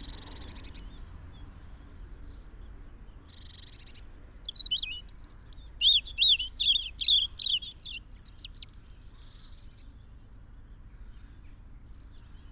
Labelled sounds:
European Robin (Erithacus rubecula)
- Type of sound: song